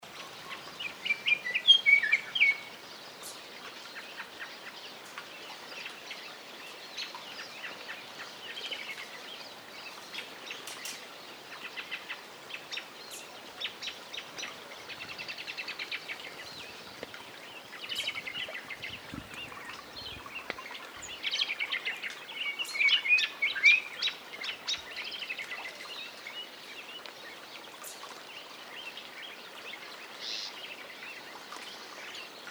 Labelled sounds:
Scott's Oriole (Icterus parisorum)
- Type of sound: call, song
- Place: Portal, Arizona, United States
- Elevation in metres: 1400
- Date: 2013-05-11 11:32
- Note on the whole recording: multiple birds present, more than one singing, not sure of age of singers, not sure what was going on (some heightened level of interaction among a pre-breeding aggregation at food not far from the breeding areas)